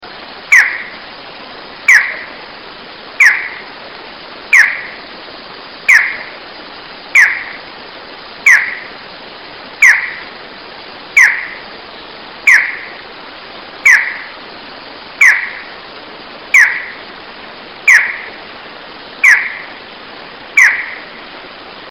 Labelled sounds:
Barred Forest Falcon (Micrastur ruficollis)
- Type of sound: call
- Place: Bugerkopf, Parque Nacional da Serra do Itajaí, Blumenau, Santa Catarina, Brazil
- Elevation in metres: 400
- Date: 2006-06-24